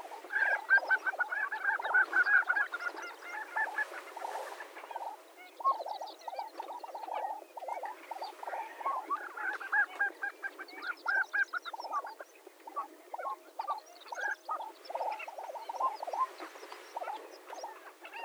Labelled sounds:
Lesser Prairie Chicken (Tympanuchus pallidicinctus)